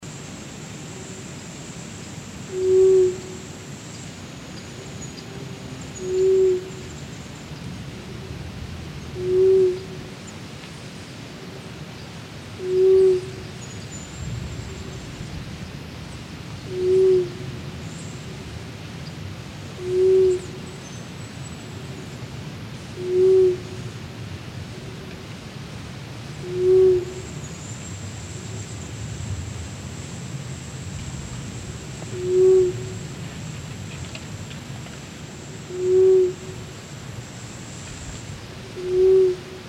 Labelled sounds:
White-throated Quail-Dove (Zentrygon frenata)
- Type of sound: song
- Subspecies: bourcieri
- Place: Cotopaxi: Costa Azul, Ecuador
- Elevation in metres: 2430
- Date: 1998-09-26 12:15